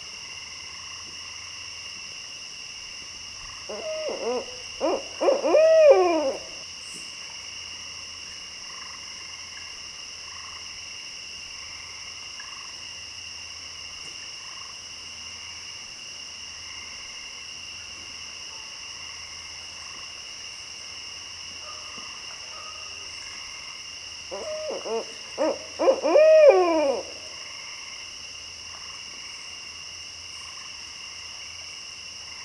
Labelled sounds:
Barred Owl (Strix varia)